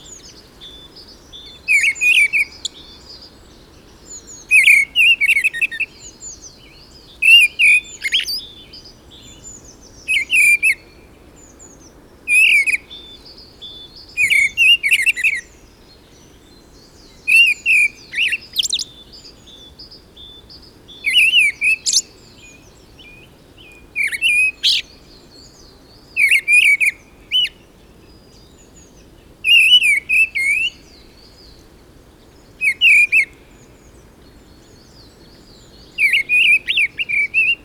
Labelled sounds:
Mistle Thrush (Turdus viscivorus)
- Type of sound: song